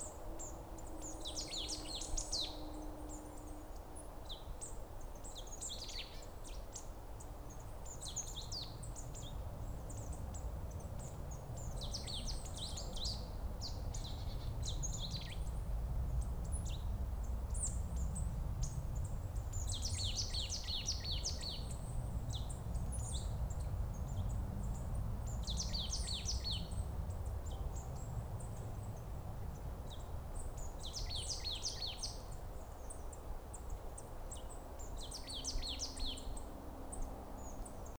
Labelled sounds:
Marsh Tit (Poecile palustris)